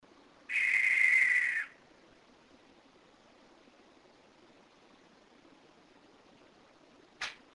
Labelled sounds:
Great Horned Owl (Bubo virginianus)
- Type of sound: shriek
- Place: Catalina Foothills, Pima County, Arizona, United States
- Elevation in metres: 954
- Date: 2010-07-19
- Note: Shriek followed by loud slap